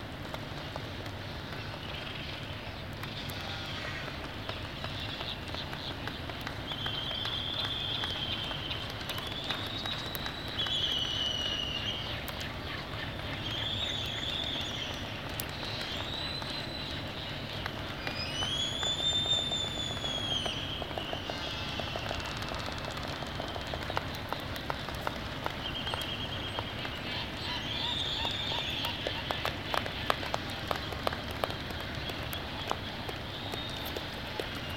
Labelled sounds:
Laysan Albatross (Phoebastria immutabilis)